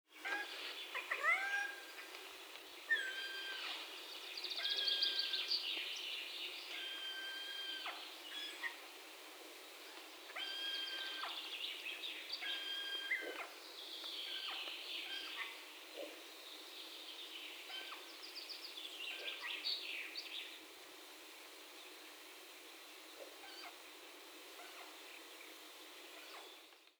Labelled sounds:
Eurasian Jay (Garrulus glandarius)
- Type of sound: subsong
- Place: Hornborgasjön, Västra Götaland, Sweden
- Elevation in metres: 120